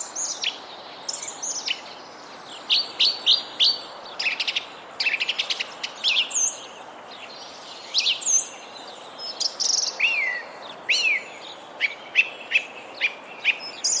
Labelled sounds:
Song Thrush (Turdus philomelos)
- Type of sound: song